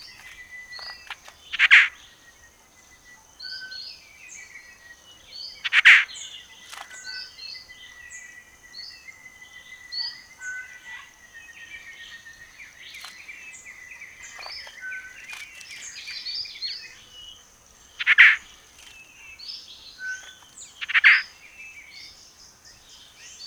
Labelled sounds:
Woodward's Batis (Batis fratrum)